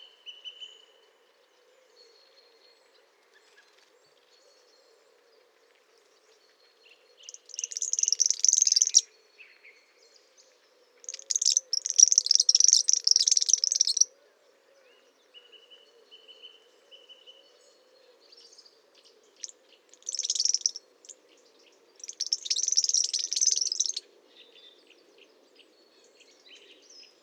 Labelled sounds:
Common Grasshopper Warbler (Locustella naevia)
- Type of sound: subsong